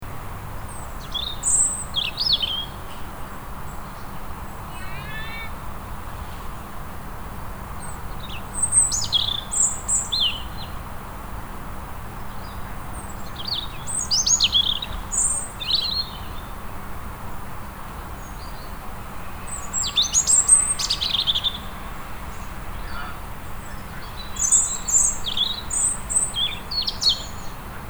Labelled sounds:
European Robin (Erithacus rubecula)
- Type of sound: song
- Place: Cromvliet, Rijswijk, ZH, Netherlands
- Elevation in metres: 2
- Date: 2009-11-21 14:00